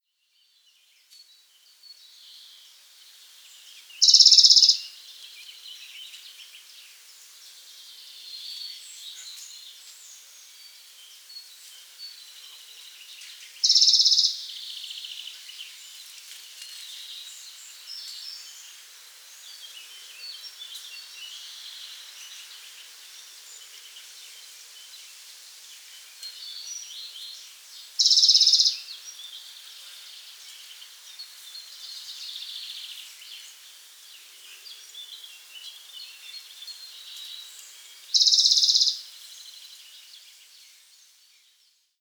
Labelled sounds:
Eastern Bonelli's Warbler (Phylloscopus orientalis)
- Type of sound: song
- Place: Heemskerk, Heemskerk, Noord-Holland, Netherlands
- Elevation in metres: 20
- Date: 2018-05-14 13:00
- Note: Vagrant: 5th record for the Netherlands